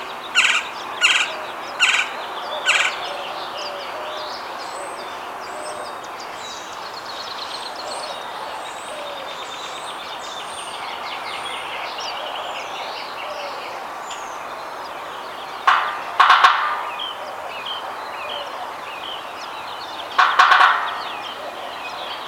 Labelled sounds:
Gila Woodpecker (Melanerpes uropygialis)
- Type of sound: call